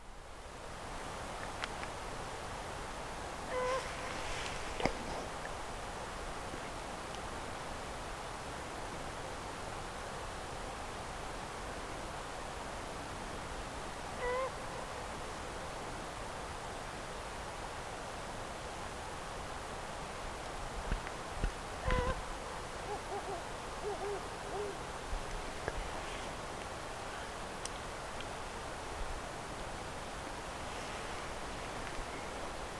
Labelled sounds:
Great Horned Owl (Bubo virginianus)
- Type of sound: call, song
- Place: History Rock trail, Gallatin NF, Gallatin County, Montana, United States
- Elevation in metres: 2000
- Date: 2015-10-18 18:03